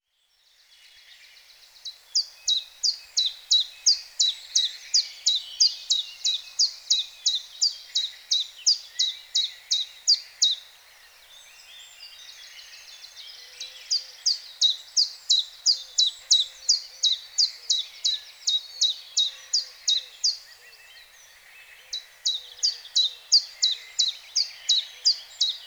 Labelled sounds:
Common Chiffchaff (Phylloscopus collybita)
- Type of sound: song
- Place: Northaw, Herts, United Kingdom
- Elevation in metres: 120
- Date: 2024-03-18 06:03